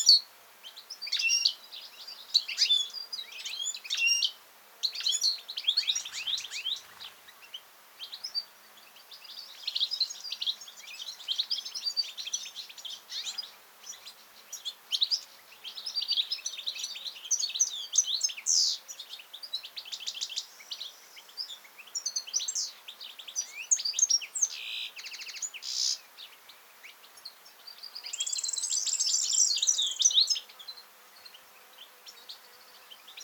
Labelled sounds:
European Goldfinch (Carduelis carduelis)